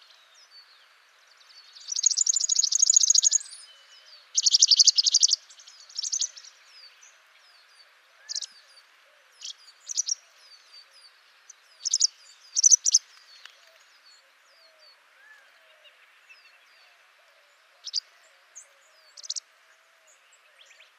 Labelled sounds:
Chipping Sparrow (Spizella passerina)
- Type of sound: subsong